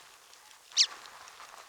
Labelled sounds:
Blyth's Pipit (Anthus godlewskii)
- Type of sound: flight call
- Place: Ögiy, Ulziit, Arkhangai, Mongolia
- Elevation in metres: 1300
- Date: 2022-09-09 08:00